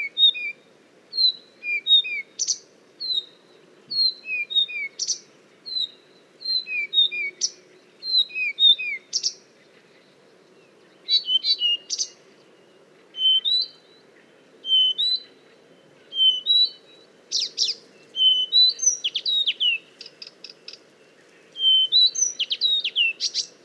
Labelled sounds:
Blyth's Reed Warbler (Acrocephalus dumetorum)
- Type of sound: song